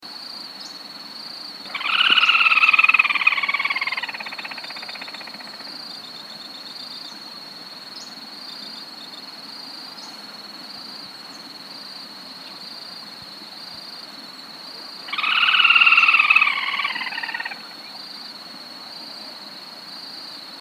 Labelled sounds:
Red-and-white Crake (Laterallus leucopyrrhus)
- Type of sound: song
- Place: Serra da Piedade, Caeté, Minas Gerais, Brazil
- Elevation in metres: 1200
- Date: 2014-05-20 17:00
- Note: Marsh